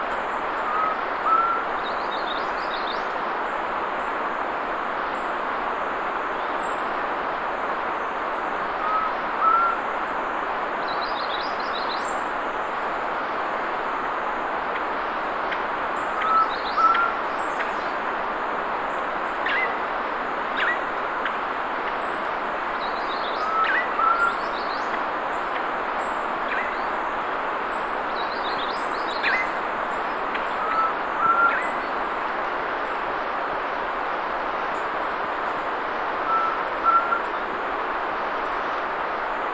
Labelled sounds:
White-throated Antpitta (Grallaria albigula)
- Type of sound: song
- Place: Chapare road, Cochabamba, Bolivia
- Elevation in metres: 1000
- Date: 1994-12-28 09:00
- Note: ID certainty 100%. (Archiv. tape 26 side B track 46 seq. A)